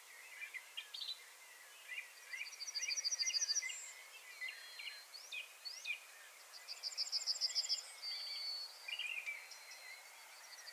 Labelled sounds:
Yellowhammer (Emberiza citrinella)
- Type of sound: song